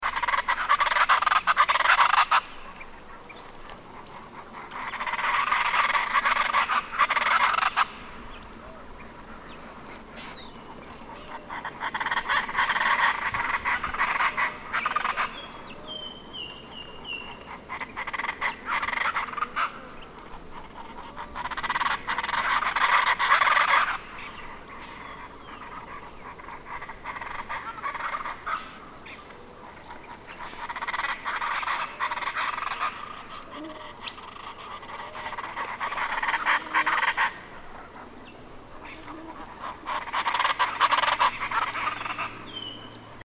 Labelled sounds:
West Mexican Chachalaca (Ortalis poliocephala)
- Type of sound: song
- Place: Oaxaca: West of Tehuantepec (north of rd), Mexico
- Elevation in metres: 100
- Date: 2015-03-24 08:02